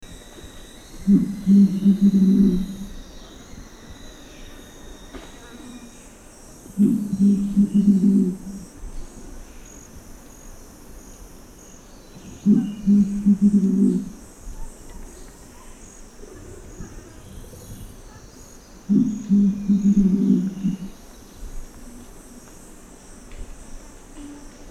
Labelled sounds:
Goliath Imperial Pigeon (Ducula goliath)
- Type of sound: song
- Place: Parc les Grandes Fougeres, France
- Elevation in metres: 440
- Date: 2015-12-18 07:10
- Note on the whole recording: songs from an unseen bird in tall but disturbed humid forest